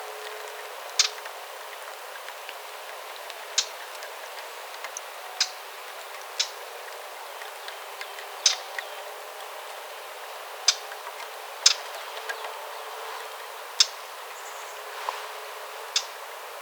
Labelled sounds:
Lesser Whitethroat (Curruca curruca)
- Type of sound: call
- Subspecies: blythi
- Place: Baikal Ringing Station, Tankhoy, Irkutsk, Russian Federation
- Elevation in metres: 440
- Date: 2018-05-19 17:54